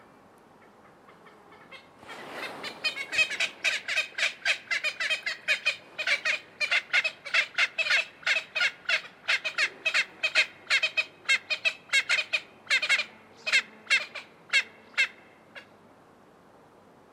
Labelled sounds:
Red-necked Spurfowl (Pternistis afer)
- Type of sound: call
- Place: Port Alfred (near Bathurst), Western District, Eastern Cape, South Africa
- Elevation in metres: 10
- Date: 2018-07-07 11:00
- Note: Several birds heard calling from very thick vegetation beside a river in mid winter